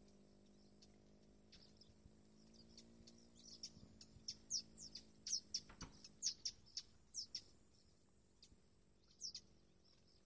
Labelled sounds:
Black-headed Weaver (Ploceus melanocephalus)